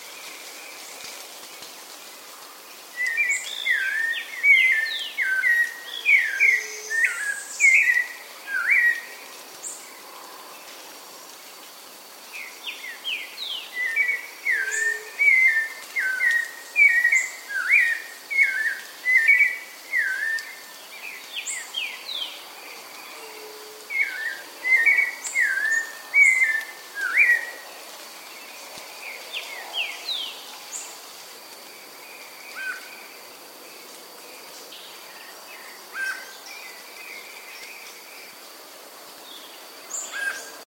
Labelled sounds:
White-necked Thrush (Turdus albicollis)